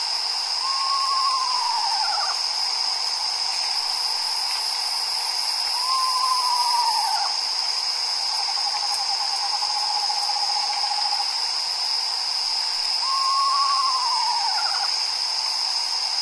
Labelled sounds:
Eastern Screech Owl (Megascops asio)
- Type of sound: song